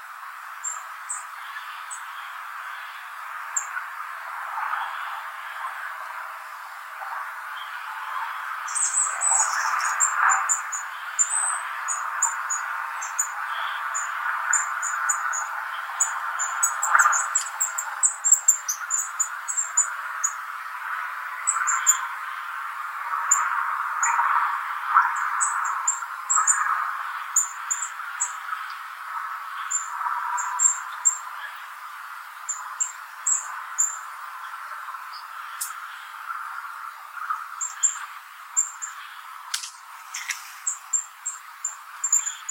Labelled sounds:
Long-tailed Tit (Aegithalos caudatus)
- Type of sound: call